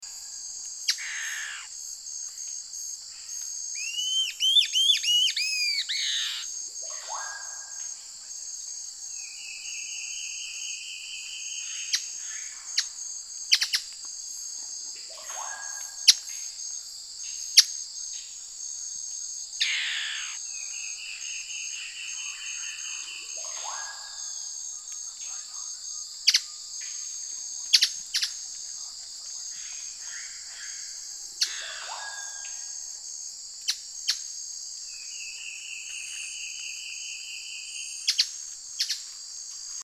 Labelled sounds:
Hairy-crested Antbird (Rhegmatorhina melanosticta)
- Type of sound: call, song
- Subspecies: melanosticta
- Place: Napo Wildlife Center, Orellana, Ecuador
- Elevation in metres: 250
- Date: 2012-01-30 09:30
- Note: song and two call types from a male bird in response to playback. Bird was at a large antswarm with Lunulated and Bicolored Antbirds